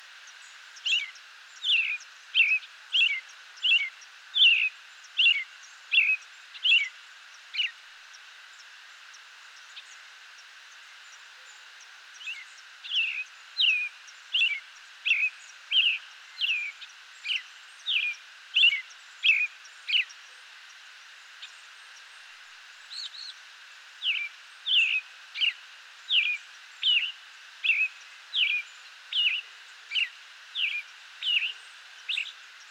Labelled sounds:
American Robin (Turdus migratorius)
- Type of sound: song
- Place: Magdalena Contreras (near Ciudad de México), Ciudad de México, Mexico
- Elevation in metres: 2600
- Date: 2023-02-06 09:00